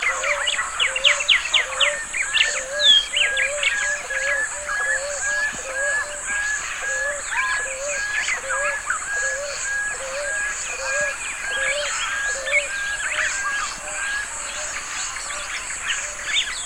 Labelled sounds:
Laughing Falcon (Herpetotheres cachinnans)
- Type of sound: song
- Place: Rio Sarare/Rio Burguita, Apure, Venezuela
- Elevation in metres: 0
- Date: 1996-12-29 07:30
- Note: ID certainty 100%. (Archiv. tape 51 side A track 41 seq. B)